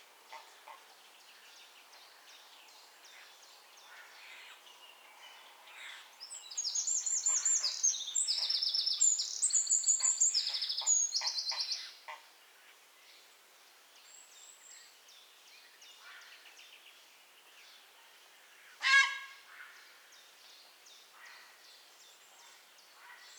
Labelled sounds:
Grey Heron (Ardea cinerea)